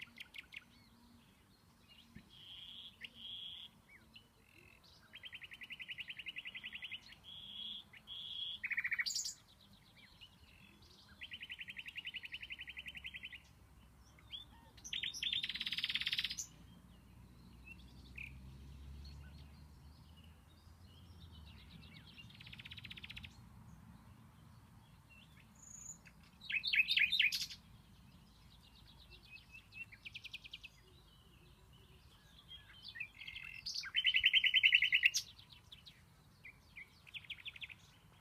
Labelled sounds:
Common Nightingale (Luscinia megarhynchos)
- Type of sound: song